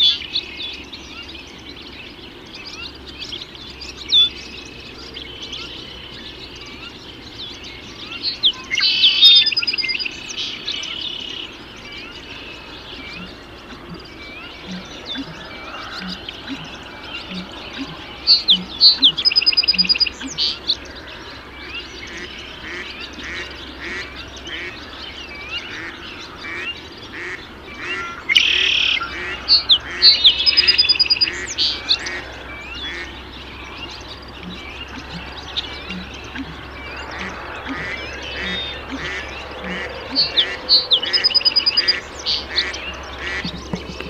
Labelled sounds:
Song Sparrow (Melospiza melodia)
- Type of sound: song